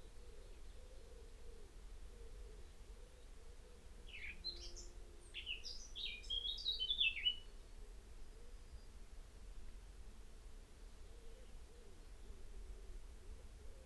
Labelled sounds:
Eurasian Blackcap (Sylvia atricapilla)
- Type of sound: song